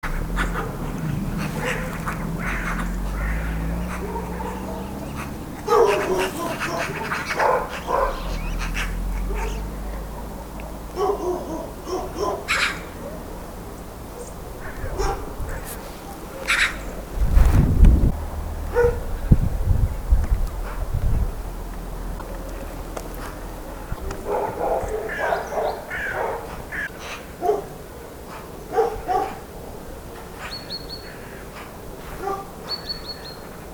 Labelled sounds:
Eurasian Magpie (Pica pica)
- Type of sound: song
- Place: Cheboksary, gorod Cheboksary, Chuvashskaya Respublika, Russian Federation
- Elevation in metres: 70
- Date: 2014-03-01 17:30